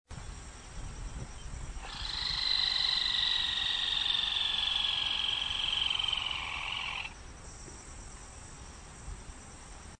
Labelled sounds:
Rufous-sided Crake (Laterallus melanophaius)
- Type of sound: call
- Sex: female, male
- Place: Colonia Carlos Pellegrini, San Martín, Corrientes, Argentina
- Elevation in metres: 60
- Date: 2003-02-16 11:00
- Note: Call of a rail found in aquatic vegetation